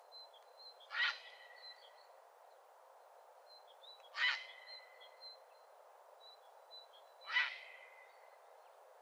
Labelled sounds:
Grey Heron (Ardea cinerea)
- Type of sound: flight call
- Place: Dahme-Spreewald (near Heidesee), Brandenburg, Germany
- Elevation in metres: 40
- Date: 2021-09-21 08:38